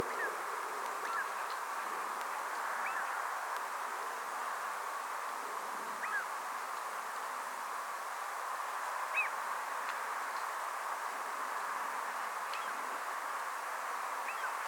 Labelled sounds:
Common Gull (Larus canus)
- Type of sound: flight call
- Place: Maarn, Utrechtse Heuvelrug, Utrecht, Netherlands
- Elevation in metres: 10
- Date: 2018-03-10 23:00